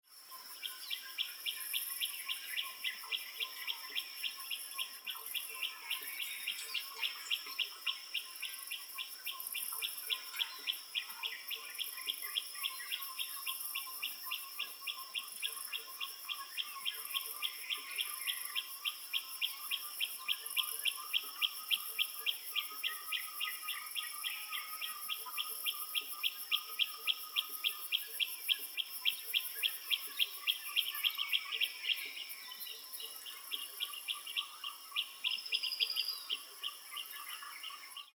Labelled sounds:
Grey Apalis (Apalis cinerea)
- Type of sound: song
- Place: Buhoma, Bwindi Impenetrable Forest, Uganda
- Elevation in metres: 1500
- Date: 2015-03-01 11:15